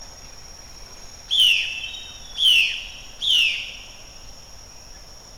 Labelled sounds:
Violaceous Jay (Cyanocorax violaceus)
- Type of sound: call
- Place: Gareno Lodge, Napo, Ecuador
- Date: 2006-02-18 08:00
- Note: ID certainty 100%. (Archiv. tape 193 side A track 29 seq. A)